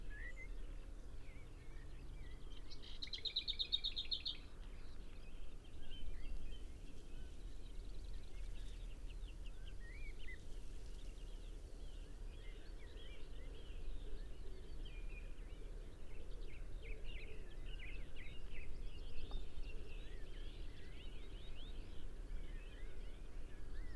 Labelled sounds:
Lesser Whitethroat (Curruca curruca)
- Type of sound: song
- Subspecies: curruca
- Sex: male
- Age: adult
- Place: Ryedale District (near Helperthorpe), North Yorkshire, England, United Kingdom
- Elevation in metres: 80
- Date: 2020-05-13 08:02